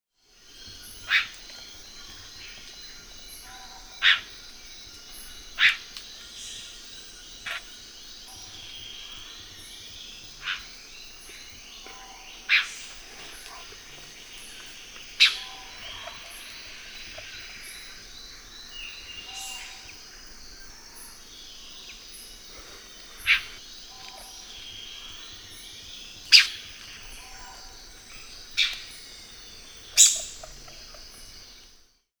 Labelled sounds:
Chestnut-belted Gnateater (Conopophaga aurita)
- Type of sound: call
- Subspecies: snethlageae
- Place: Cristalino Jungle Lodge, MT, Brazil
- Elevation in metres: 200
- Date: 2011-08-20 8:15
- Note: Natural vocalization. From male low in vegetation in terra firme